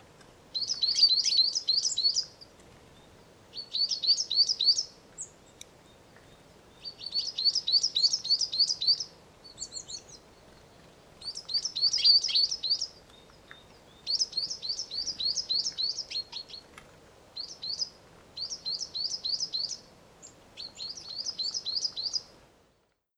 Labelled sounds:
Coal Tit (Periparus ater)
- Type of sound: song